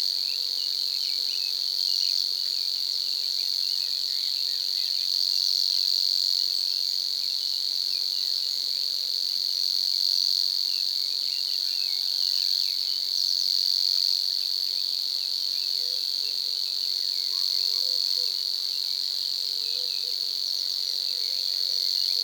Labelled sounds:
Savi's Warbler (Locustella luscinioides)